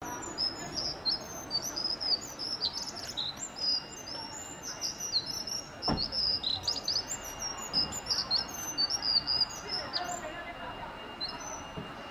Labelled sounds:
Plumbeous Water Redstart (Phoenicurus fuliginosus)
- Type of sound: call
- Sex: male
- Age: adult
- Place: Sun-Link-Sea Forest and Nature Resort, Zhushan Township, Nantou County, Taiwan
- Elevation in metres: 1800
- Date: 2023-10-15 17:36